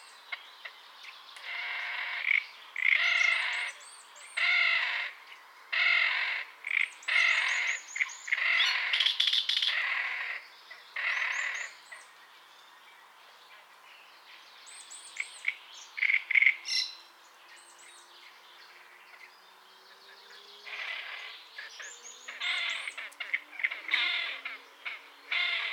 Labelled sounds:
Great Reed Warbler (Acrocephalus arundinaceus)